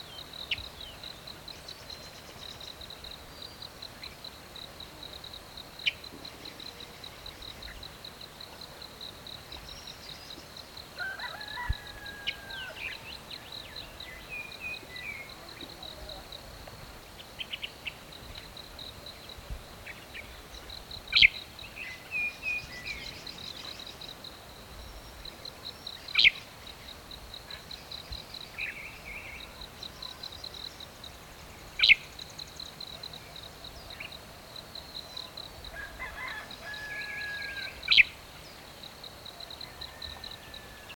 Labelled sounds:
Tawny Grassbird (Cincloramphus timoriensis)
- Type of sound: call
- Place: Mount Kitanglad, Bukidnon Province, Mindanao, Philippines
- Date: 1997-05-08